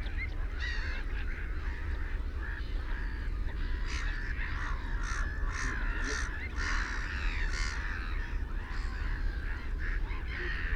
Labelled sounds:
Black-headed Gull (Chroicocephalus ridibundus)
- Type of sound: call